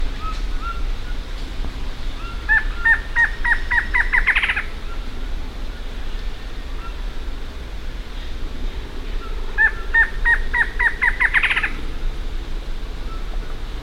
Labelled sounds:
Bolivian Slaty Antshrike (Thamnophilus sticturus)
- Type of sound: song
- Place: San Joaquin (near Puerto Ustarez), Mamore, Departamento del Beni, Bolivia
- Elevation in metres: 140
- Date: 2021-08-14 08:13